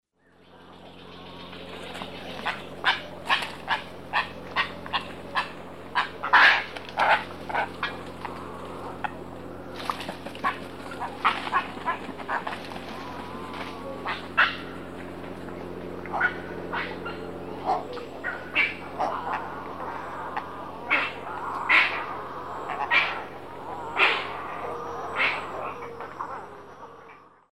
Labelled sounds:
Yellow-crowned Night Heron (Nyctanassa violacea)
- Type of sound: call
- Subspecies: caliginis
- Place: Manabí: S of San Vicente, Ecuador
- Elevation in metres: 0
- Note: Moore et al. 2013: Bird Sounds of Ecuador DVD Perched group at dusk